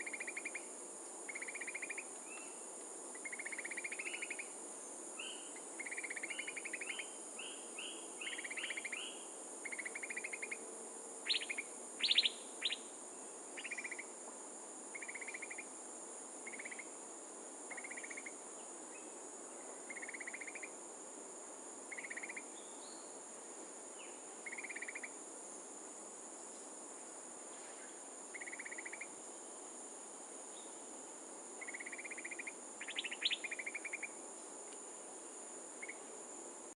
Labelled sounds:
Cream-vented Bulbul (Pycnonotus simplex)